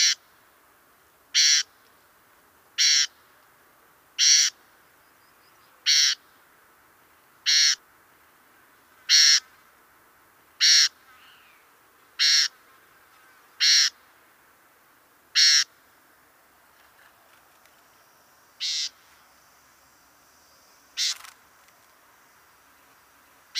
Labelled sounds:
Bewick's Wren (Thryomanes bewickii)
- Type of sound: call